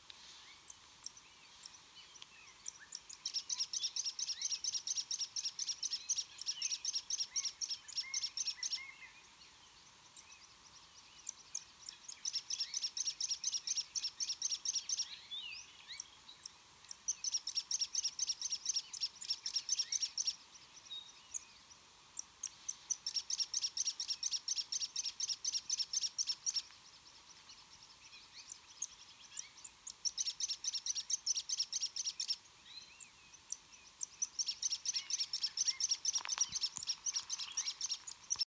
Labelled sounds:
Plain-mantled Tit-Spinetail (Leptasthenura aegithaloides)